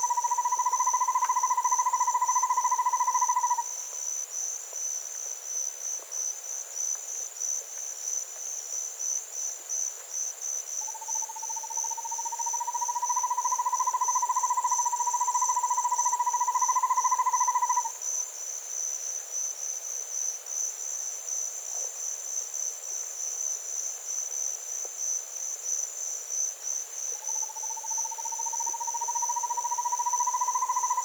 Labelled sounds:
Buff-fronted Owl (Aegolius harrisii)
- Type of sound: song